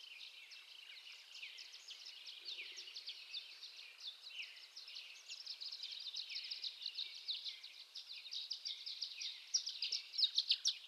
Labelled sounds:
Violet-green Swallow (Tachycineta thalassina)
- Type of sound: dawn song